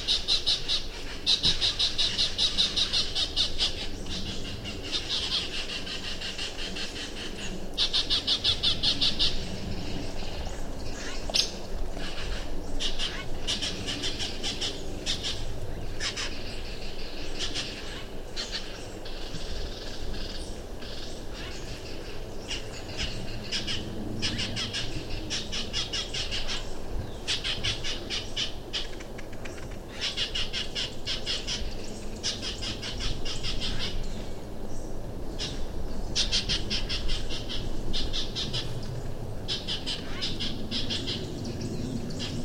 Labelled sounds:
Grey-barred Wren (Campylorhynchus megalopterus)
- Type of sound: call